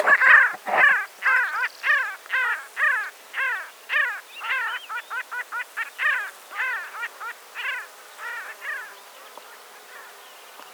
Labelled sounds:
Pin-tailed Sandgrouse (Pterocles alchata)
- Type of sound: call, flight call
- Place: Tudela (near Ablitas), Navarra, Navarra, Spain
- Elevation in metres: 380
- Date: 2018-07-03 07:00